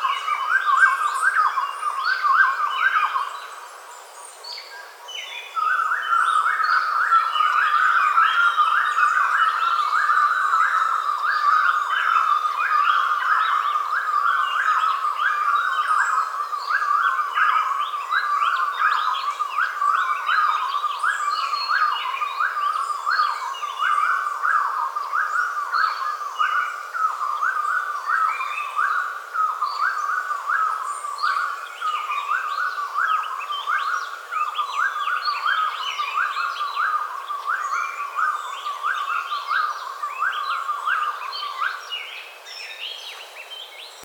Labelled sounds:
Spotted Wood Quail (Odontophorus guttatus)
- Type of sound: call